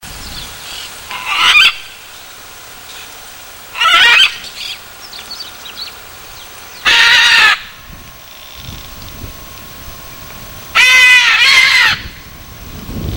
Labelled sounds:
Red-and-green Macaw (Ara chloropterus)
- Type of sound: song
- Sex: female, male
- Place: Nhecolândia, Mato Grosso do Sul state, Brazil
- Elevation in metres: 90
- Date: 1989-07-01 10:00
- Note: A couple perched on branch of a high tree near the nest (a hole in the trunk of the tree). Audio of the video